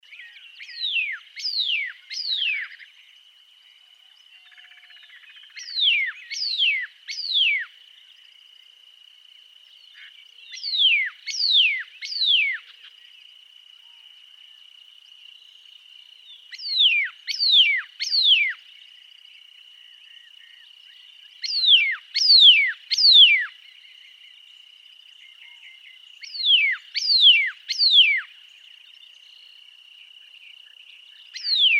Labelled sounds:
Pyrrhuloxia (Cardinalis sinuatus)
- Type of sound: song
- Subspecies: sinuatus
- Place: State Line Road, Hidalgo County, New Mexico, United States
- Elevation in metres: 1200
- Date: 2015-06-16 04:49
- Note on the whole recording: singing from fairly high in mesquites; same bird as prior recording (2nd recording)